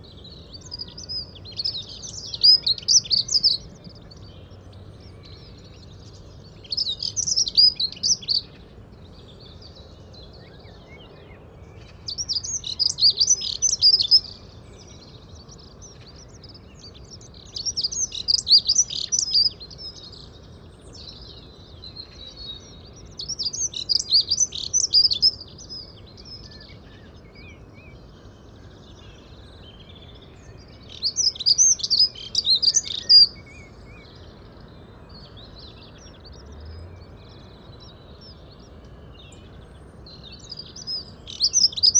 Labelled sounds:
Dunnock (Prunella modularis)
- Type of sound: song
- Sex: male
- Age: adult
- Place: Great Britain (near Sully), Vale of Glamorgan, Wales, United Kingdom
- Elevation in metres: 10
- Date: 2024-03-05 11:11